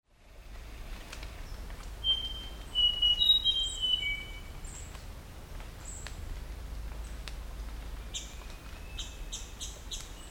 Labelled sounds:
Lesser Ground Robin (Amalocichla incerta)
- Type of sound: song
- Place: Maruba River, Southern Highlands Province, Papua New Guinea
- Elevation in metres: 2100
- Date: 2008-04-08 7:30